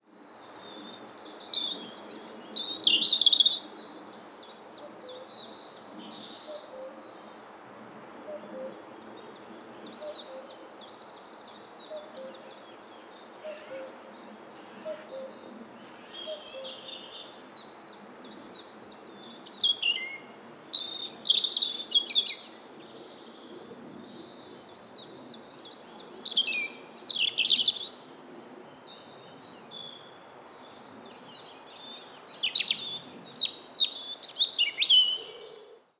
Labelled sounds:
European Robin (Erithacus rubecula)
- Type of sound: song
- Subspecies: rubecula
- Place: Vaour, Tarn, Occitanie, France
- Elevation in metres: 420
- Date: 2017-03-26 11:30
- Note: Same bird as as XC383787. High-pass filtered (1000Hz, 6dB)